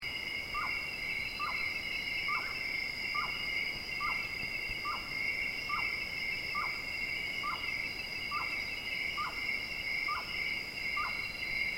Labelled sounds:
Brown Nightjar (Veles binotatus)
- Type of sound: song
- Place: Cavalla Forest, Grand Gedeh, Liberia
- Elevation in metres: 260
- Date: 2013-02-16 06:15
- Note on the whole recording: Singing before dawn in closed canopy forest .WAV file available